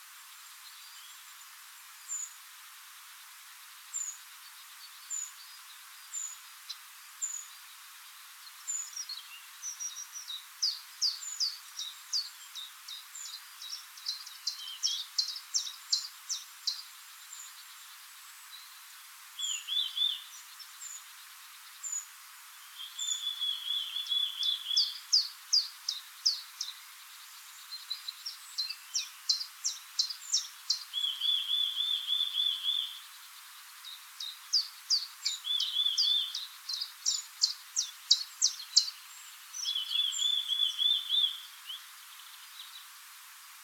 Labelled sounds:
European Robin (Erithacus rubecula)